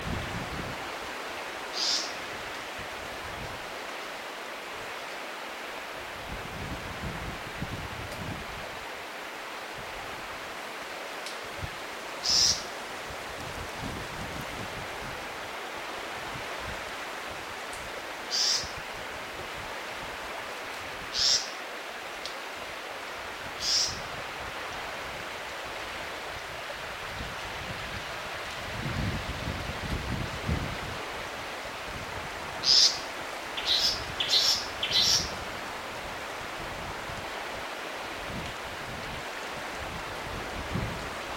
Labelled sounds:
Broad-billed Flycatcher (Myiagra ruficollis)
- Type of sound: call
- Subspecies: ruficollis
- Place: Silain, Semau Island, Indonesia
- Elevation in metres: 50
- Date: 2012-08-12 07:00